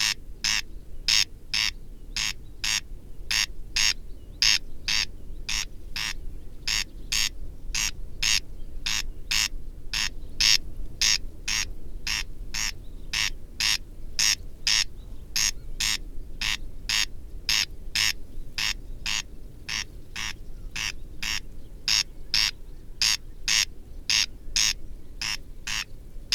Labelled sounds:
Corn Crake (Crex crex)
- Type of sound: song